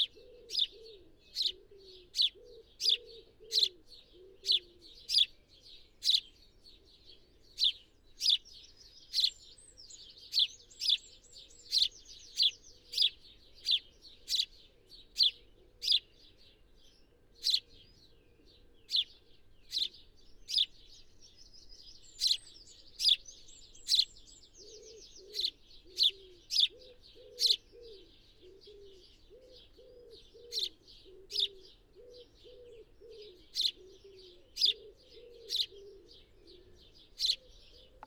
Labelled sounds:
House Sparrow (Passer domesticus)
- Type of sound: call